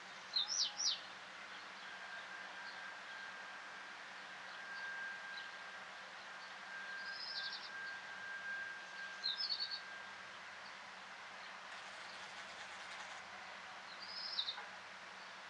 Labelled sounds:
Black Redstart (Phoenicurus ochruros)
- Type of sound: song